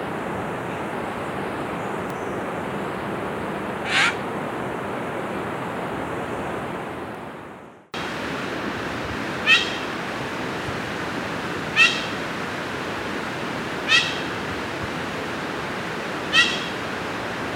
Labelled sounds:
Black-collared Jay (Cyanolyca armillata)
- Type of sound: call